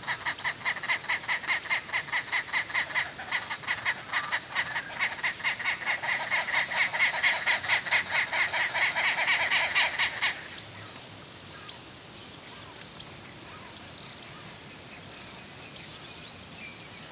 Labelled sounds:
Arrow-marked Babbler (Turdoides jardineii)
- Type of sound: call